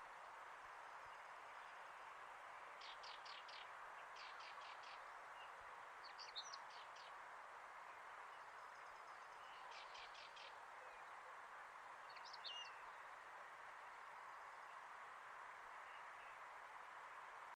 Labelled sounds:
European Stonechat (Saxicola rubicola)
- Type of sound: song